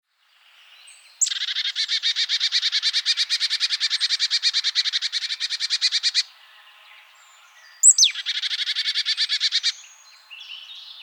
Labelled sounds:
Marsh Tit (Poecile palustris)
- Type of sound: alarm call
- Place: Gmina Lipowiec Kościelny (near Lewiczyn), Mława County, Masovian Voivodeship, Poland
- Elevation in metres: 170
- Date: 2014-04-23 07:30
- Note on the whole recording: The alarm call near the hollow tree breeding. Habitat: old mixed forest